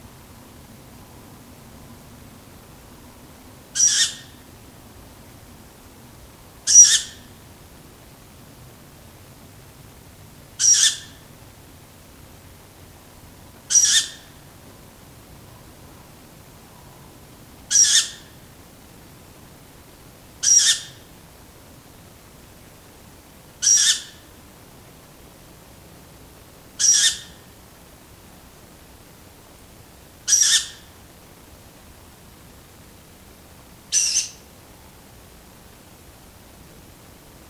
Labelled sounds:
Tawny Owl (Strix aluco)
- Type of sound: begging call